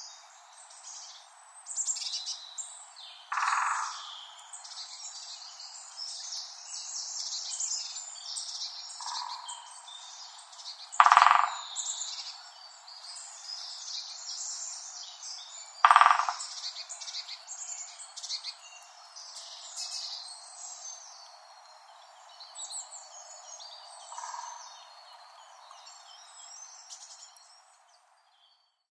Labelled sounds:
Great Spotted Woodpecker (Dendrocopos major)